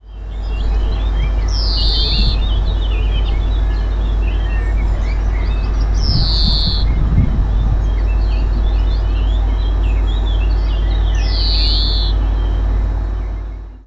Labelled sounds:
European Greenfinch (Chloris chloris)
- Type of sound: call
- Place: Amsterdam, Amsterdam, Noord-Holland, Netherlands
- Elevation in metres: 10
- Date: 2017-07-18 08:00